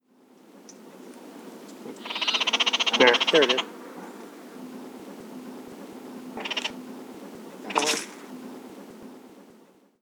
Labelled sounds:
Streak-backed Oriole (Icterus pustulatus)
- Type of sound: call
- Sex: male
- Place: Los Osos, Montana de Oro Campground, San Luis Obispo County, California, United States
- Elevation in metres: 20
- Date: 2020-11-21 10:35